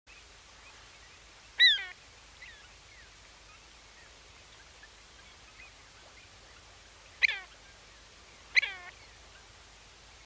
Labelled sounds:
Pied Avocet (Recurvirostra avosetta)
- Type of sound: call
- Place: salinas de bonanza, sanlúcar de barrameda, cádiz, andalucía, Spain
- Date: 2016-08-07
- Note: Grabación tomada con audiotrampeo en un cristalizador de salinas